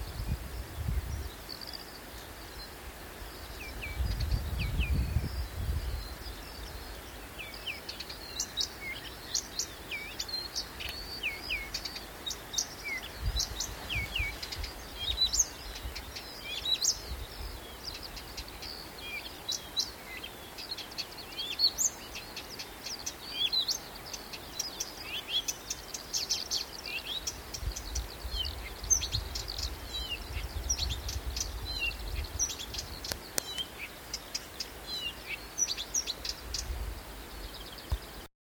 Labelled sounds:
Blyth's Reed Warbler (Acrocephalus dumetorum)
- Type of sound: song